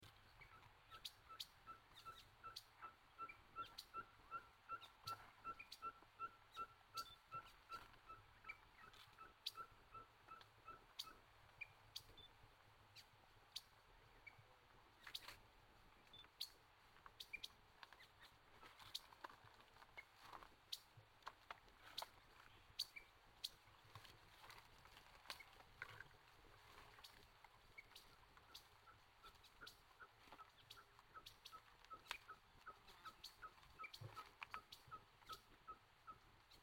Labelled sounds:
Ferruginous Pygmy Owl (Glaucidium brasilianum)
- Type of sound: song
- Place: Canal Principal, Juchitán de Zaragoza, Oaxaca, Mexico
- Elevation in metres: 70
- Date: 2021-12-18 08:00